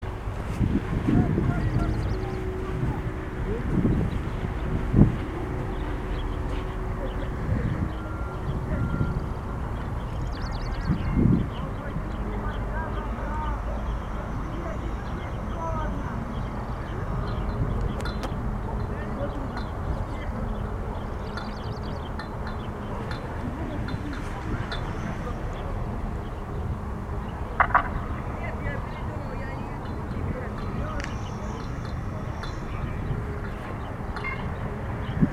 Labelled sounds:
Pallas's Grasshopper Warbler (Helopsaltes certhiola)
- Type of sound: song, skimpy-song
- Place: Yakutsk, Gorod Yakutsk, Respublika Sakha (Yakutiya), Russian Federation
- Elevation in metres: 90
- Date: 2021-07-26 16:00